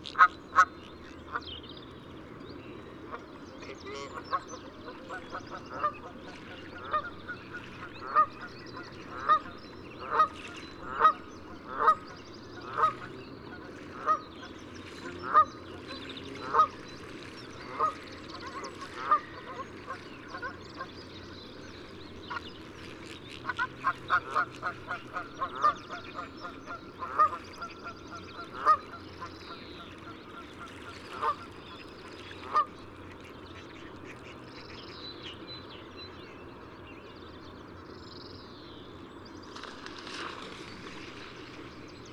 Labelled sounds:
Canada Goose (Branta canadensis)